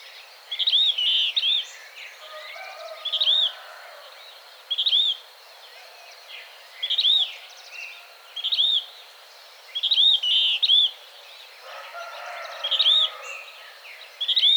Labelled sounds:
Yellow-bellied Elaenia (Elaenia flavogaster)
- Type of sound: dawn song
- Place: Valera (near Cocachimba), Bongará Province, Amazonas, Peru
- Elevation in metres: 1900
- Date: 2023-10-28 06:00